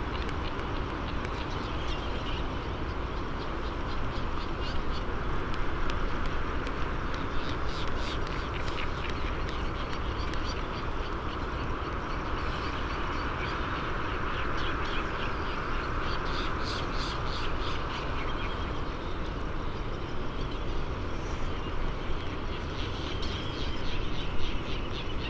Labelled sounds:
White Tern (Gygis alba)
- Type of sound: call